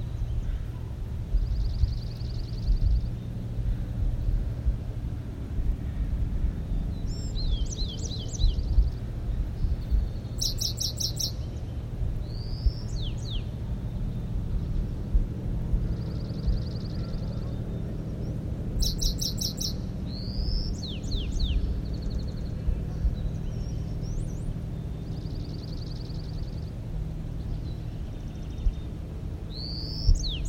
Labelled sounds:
Spotted Towhee (Pipilo maculatus)
- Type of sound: song